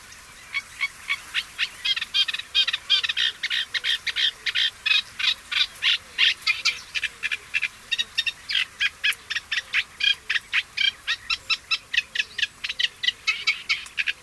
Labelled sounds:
Eurasian Reed Warbler (Acrocephalus scirpaceus)
- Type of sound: song